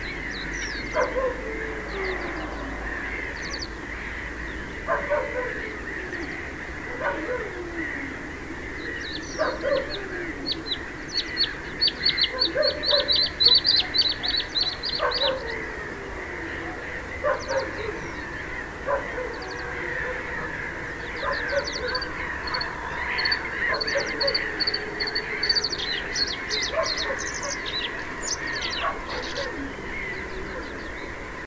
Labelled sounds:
Bluethroat (Luscinia svecica)
- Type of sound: song